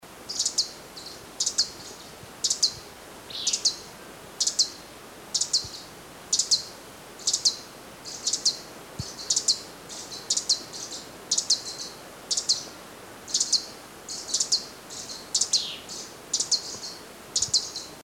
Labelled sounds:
Lesser Violetear (Colibri cyanotus)
- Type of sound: song
- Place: Colombia Antioquia: below Méjico, Colombia
- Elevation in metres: 2800
- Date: 2004-08-20 09:40